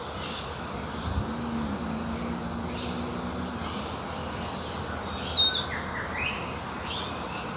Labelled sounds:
Scarlet Myzomela (Myzomela sanguinolenta)
- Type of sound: song
- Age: adult
- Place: Aspley, Brisbane City, Queensland, Australia
- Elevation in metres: 30
- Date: 2020-06-11 10:12
- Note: song phrase